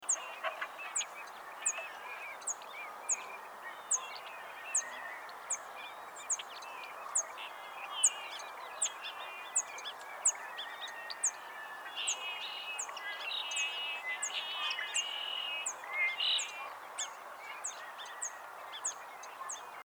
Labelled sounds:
Striped Sparrow (Oriturus superciliosus)
- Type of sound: call
- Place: Laguna Chiconahuapan, Mexico
- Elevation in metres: 2600
- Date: 2015-03-15 08:05